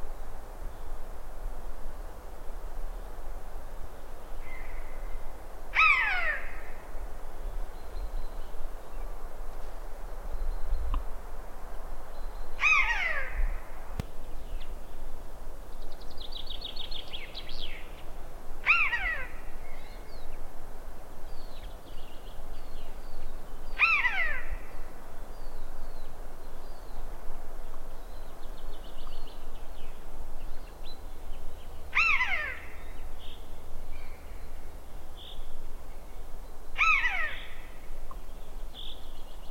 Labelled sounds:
Eurasian Jay (Garrulus glandarius)
- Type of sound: call